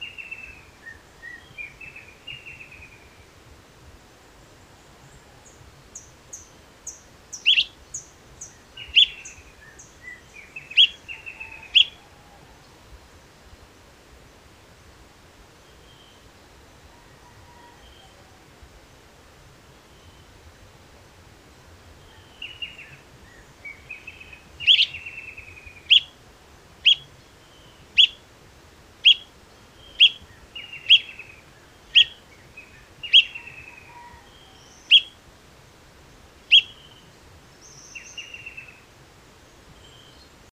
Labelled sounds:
Olive-chested Flycatcher (Myiophobus cryptoxanthus)
- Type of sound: call?